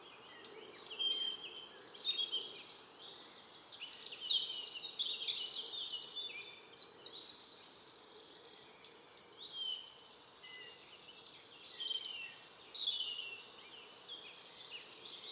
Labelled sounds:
Collared Flycatcher (Ficedula albicollis)